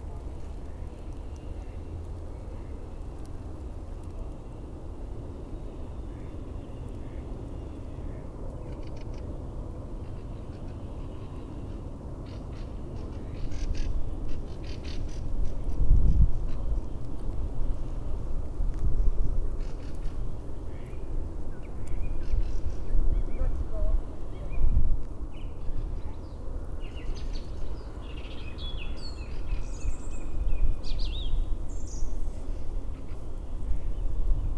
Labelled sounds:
Song Thrush (Turdus philomelos)
- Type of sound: song